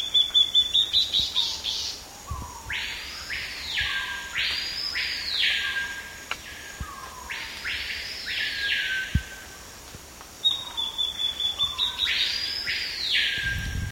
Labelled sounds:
Guianan Warbling Antbird (Hypocnemis cantator)
- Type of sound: song